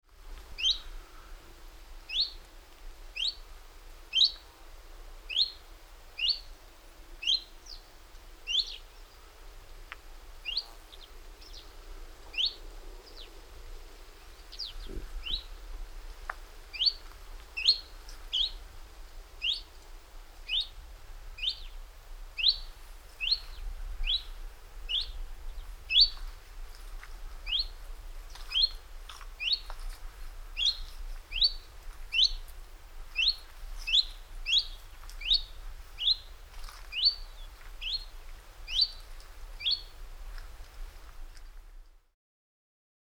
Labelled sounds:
Common Chiffchaff (Phylloscopus collybita)
- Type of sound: call
- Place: Gmina Dzierzgowo, Mława County, Masovian Voivodeship, Poland
- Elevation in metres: 140
- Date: 2018-10-12 09:00